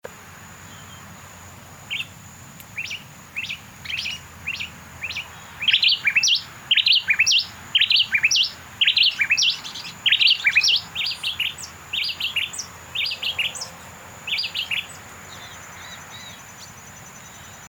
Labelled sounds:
Superciliated Wren (Cantorchilus superciliaris)
- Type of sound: song
- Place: Ayampe south end, Santa Elena Province, Ecuador
- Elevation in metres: 60
- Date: 2017-12-06 07:30
- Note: Dry coastal scrub, 2 birds singing about 15ft away